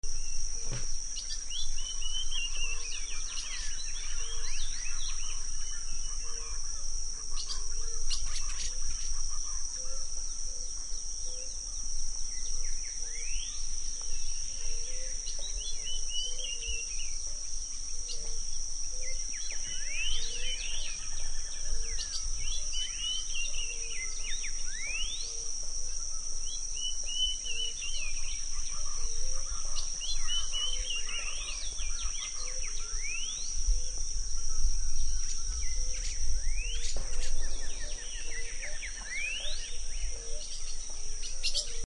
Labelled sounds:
Blue-black Grosbeak (Cyanoloxia cyanoides)
- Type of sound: call, song
- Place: 10 km SW Tuxtepec, Oaxaca, Mexico
- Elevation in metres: 70
- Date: 2007-06-01 08:15
- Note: a pair starts with calls and then full song